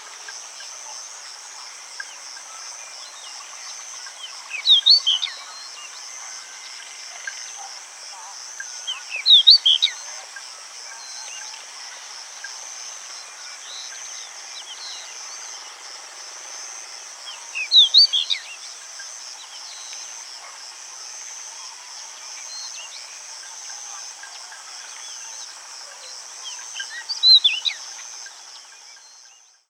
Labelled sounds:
Pied Bush Chat (Saxicola caprata)
- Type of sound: song